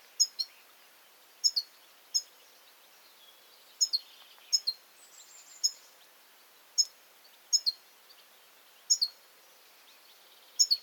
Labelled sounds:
European Goldfinch (Carduelis carduelis)